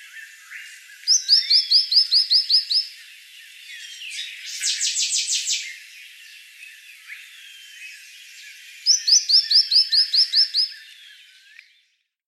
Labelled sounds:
White-browed Gnatcatcher (Polioptila bilineata)
- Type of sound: song